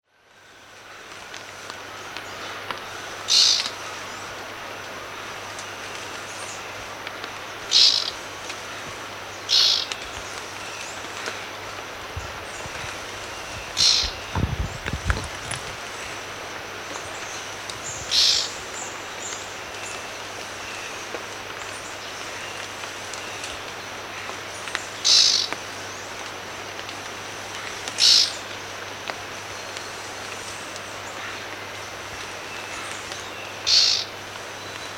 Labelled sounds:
Bay Wren (Cantorchilus nigricapillus)
- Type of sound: alarm call
- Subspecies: nigricapillus
- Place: Pichincha: Río Guaycuyacu, Ecuador
- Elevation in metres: 600
- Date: 2002-07-22 07:10